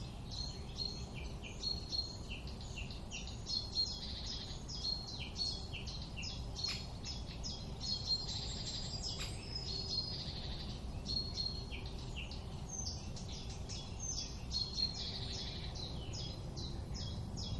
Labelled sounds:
Blyth's Reed Warbler (Acrocephalus dumetorum)
- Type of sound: imitation, song
- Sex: male
- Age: adult
- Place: Region Hannover (near Langenhagen), Niedersachsen, Germany
- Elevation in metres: 50
- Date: 2021-06-24 05:18
- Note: Tascam DR-05X – recording not modified. Recorded in ground herbal layer. Bird was mainly singing from the top of a mugwort (Artemisia vulgaris – „Beifuß“ in German) plant. Imitation of Fringilla coelebs and Parus major